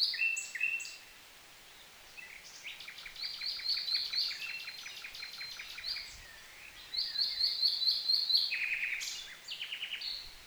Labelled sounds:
Common Nightingale (Luscinia megarhynchos)
- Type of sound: song